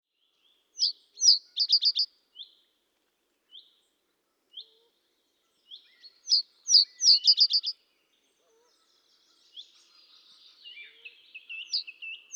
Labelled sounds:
Common Reed Bunting (Emberiza schoeniclus)
- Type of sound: song
- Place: Ryholm, Västra Götaland, Sweden
- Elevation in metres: 100
- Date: 2017-03-05 19:37